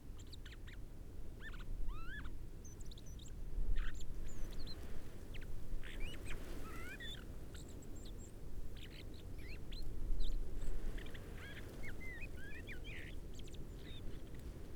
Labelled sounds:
Common Blackbird (Turdus merula)